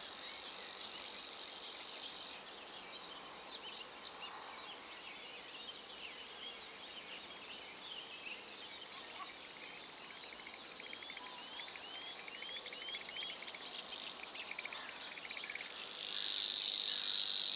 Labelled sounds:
Savi's Warbler (Locustella luscinioides)